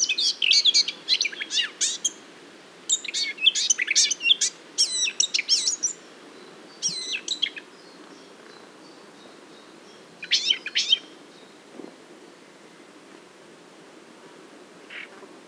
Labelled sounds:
Eurasian Blackcap (Sylvia atricapilla)